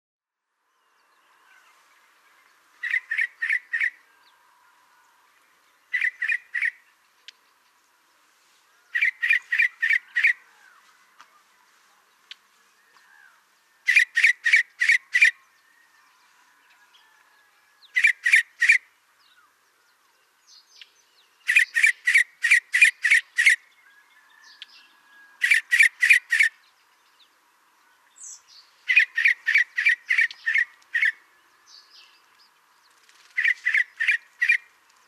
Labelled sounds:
Northern Fiscal (Lanius humeralis)
- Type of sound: song
- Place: Portuguese bridge, Debre Libanos, Ethiopia
- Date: 2015-12-01 8:00